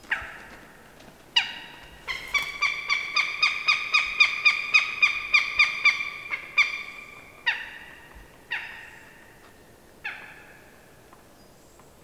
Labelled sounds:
Northern Goshawk (Accipiter gentilis)
- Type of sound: call
- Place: Gmina Czarna Białostocka (near Osierodek), białostocki, podlaskie, Poland
- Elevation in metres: 200
- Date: 2015-02-28 16:00
- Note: near nest